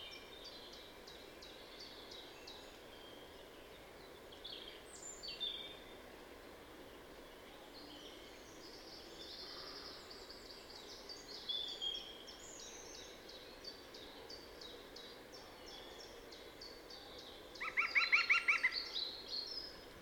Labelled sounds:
European Green Woodpecker (Picus viridis)